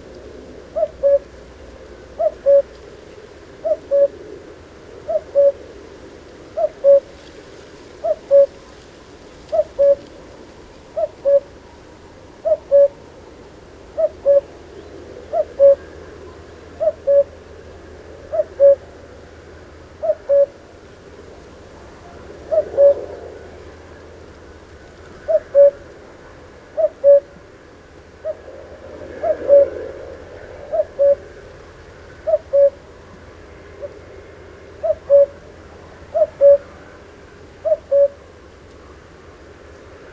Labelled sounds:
Common Cuckoo (Cuculus canorus)
- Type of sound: song